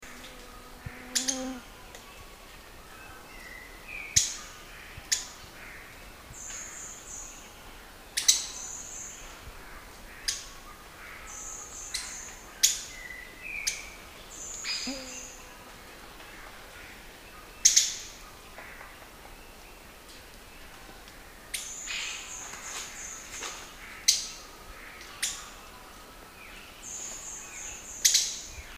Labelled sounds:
Rufous-rumped Foliage-gleaner (Philydor erythrocercum)
- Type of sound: call
- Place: Peru Manu Wildlife Center, Peru
- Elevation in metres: 250
- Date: 2010-08-04